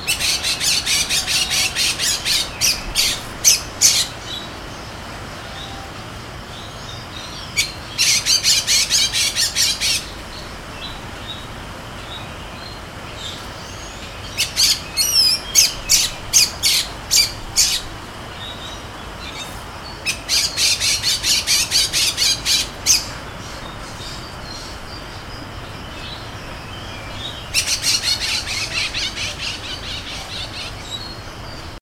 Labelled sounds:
Streak-breasted Bulbul (Hypsipetes siquijorensis)
- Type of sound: call